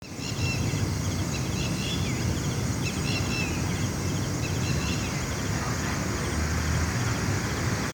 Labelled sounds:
Red-wattled Lapwing (Vanellus indicus)
- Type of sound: call
- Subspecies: atronuchalis
- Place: Tambon Sai Ma, Amphoe Mueang Nonthaburi, Chang Wat Nonthaburi, Thailand
- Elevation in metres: 10
- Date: 2018-01-23 20:00
- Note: Night feeding in paddyfield